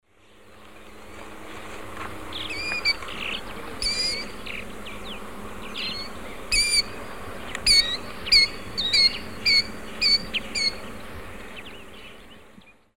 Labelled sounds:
Killdeer (Charadrius vociferus)
- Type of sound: flight call
- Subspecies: peruvianus
- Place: Guayas: Salinas, Ecuador
- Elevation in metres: 10